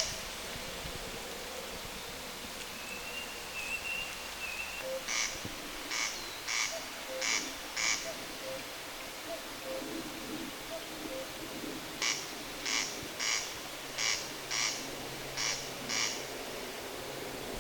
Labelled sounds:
Corn Crake (Crex crex)
- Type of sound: song